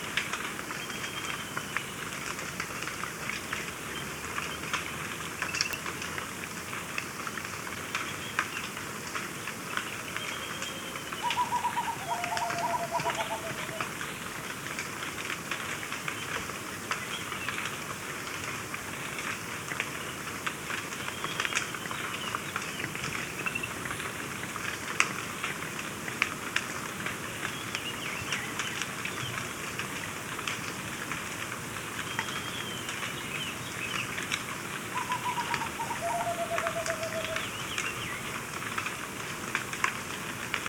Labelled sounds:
White-throated Screech Owl (Megascops albogularis)
- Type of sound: duet